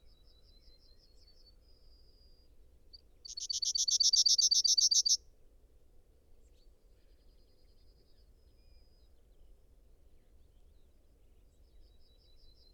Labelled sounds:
Yellowhammer (Emberiza citrinella)
- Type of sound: song